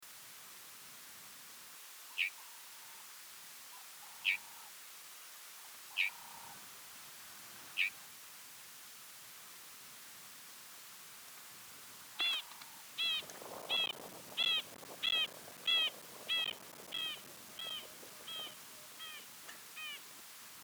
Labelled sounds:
Karoo Chat (Emarginata schlegelii)
- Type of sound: call
- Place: R358-R14, Khâi-Ma Municipality, Namakwa, Northern Cape, South Africa
- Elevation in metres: 700
- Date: 2019-10-26 10:48